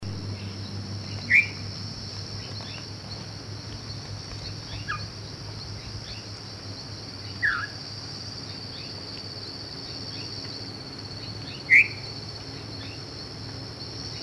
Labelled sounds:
Black-striped Sparrow (Arremonops conirostris)
- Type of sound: song
- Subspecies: striaticeps
- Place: El Oro: Reserva Buenaventura 9 km WNW Piñas, Ecuador
- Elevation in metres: 900
- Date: 2003-03-30 07:05